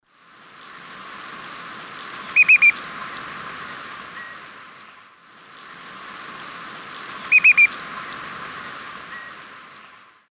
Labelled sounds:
Greater Yellowlegs (Tringa melanoleuca)
- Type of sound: flight call
- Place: Cotopaxi: Laguna de Limpiopungo, Ecuador
- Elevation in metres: 3850